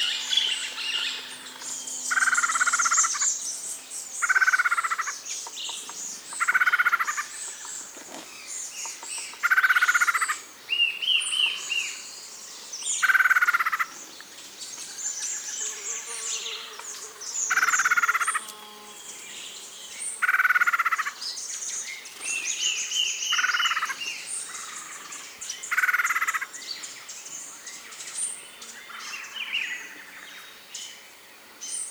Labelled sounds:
Planalto Slaty Antshrike (Thamnophilus pelzelni)